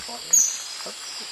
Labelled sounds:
Oriental Dwarf Kingfisher (Ceyx erithaca)
- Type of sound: call
- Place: Rainforest Discovery Center, Forest Trail, Sepilok, Sandakan, Sabah, Malaysia
- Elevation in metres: 20
- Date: 2013-08-19 09:00